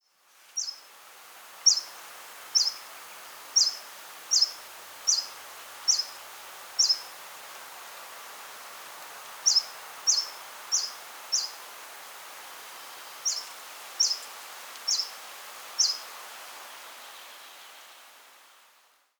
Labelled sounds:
Hume's Leaf Warbler (Phylloscopus humei)
- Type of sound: call
- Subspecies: mandellii
- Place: Pagoda Trails, Doi Angkhang, Chiang Mai Province, Thailand
- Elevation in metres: 1700
- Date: 2016-12-25 10:22